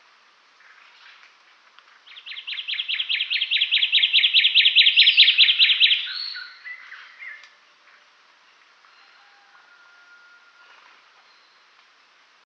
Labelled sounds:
Evergreen Forest Warbler (Bradypterus lopezi)
- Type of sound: song